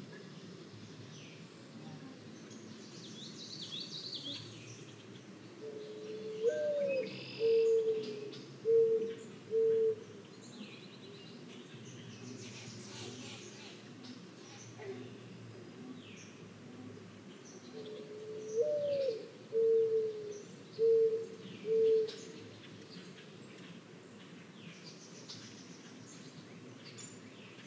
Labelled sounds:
Mourning Dove (Zenaida macroura)
- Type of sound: song